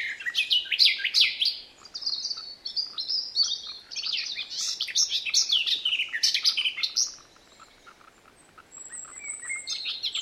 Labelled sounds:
Garden Warbler (Sylvia borin)
- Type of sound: song